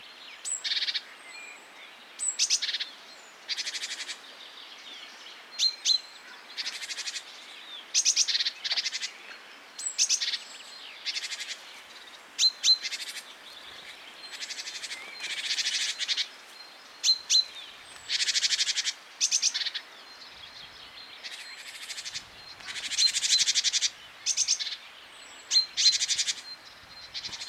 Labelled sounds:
Great Tit (Parus major)
- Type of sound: song
- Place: Lesvos, North Aegean Region, Decentralized Administration of the Aegean, Greece
- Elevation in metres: 30
- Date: 2023-05-04 10:03